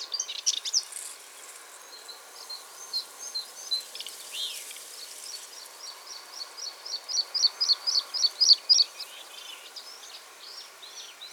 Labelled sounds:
Bluethroat (Luscinia svecica)
- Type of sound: song